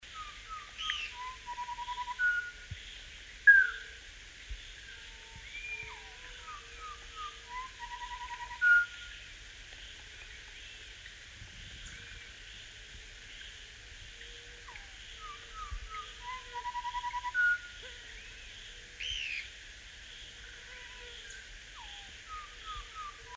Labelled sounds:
Pale-eyed Pygmy Tyrant (Atalotriccus pilaris)
- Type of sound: call
- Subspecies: pilaris
- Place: Reserva Los Besotes_Vereda Los Besotes (Cerro Los Besotes), municipio Valledupar, Cesar, Colombia
- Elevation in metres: 360
- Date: 2001-05-22 10:19